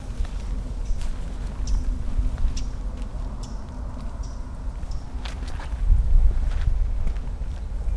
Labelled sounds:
Plain Flowerpecker (Dicaeum minullum)
- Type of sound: call
- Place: Gongliao Elementary School, New Taipei City, Taiwan
- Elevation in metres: 50
- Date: 2023-01-14 09:47